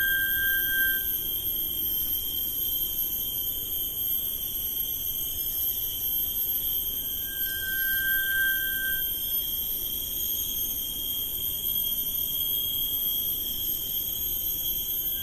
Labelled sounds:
Rail-babbler (Eupetes macrocerus)